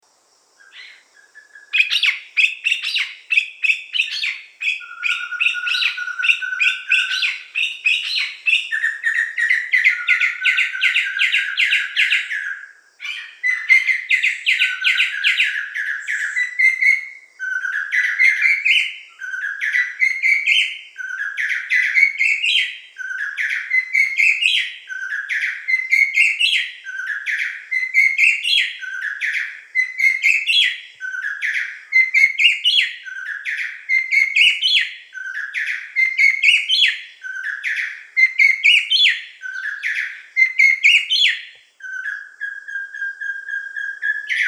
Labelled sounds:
Sri Lanka Spurfowl (Galloperdix bicalcarata)
- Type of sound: song
- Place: Sinharaja NP, Ratnapura, Sri Lanka
- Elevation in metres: 500
- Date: 2014-12-14
- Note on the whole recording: song of male and call of female